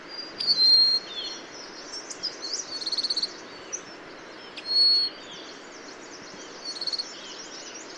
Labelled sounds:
Golden-naped Finch (Pyrrhoplectes epauletta)
- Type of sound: call
- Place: Pianma road, Nujiang, Yunnan, China
- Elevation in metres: 2900
- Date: 2014-04-30 10:30